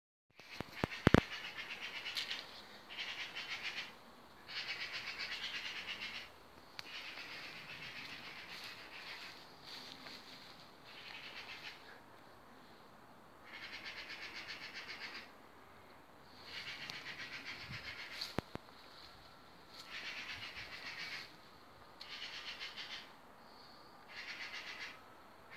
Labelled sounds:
Eurasian Magpie (Pica pica)
- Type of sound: song
- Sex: male
- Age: adult
- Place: Saint-Germain-en-Laye, Yvelines, Île-de-France, France
- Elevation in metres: 90
- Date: 2020-07-07 17:00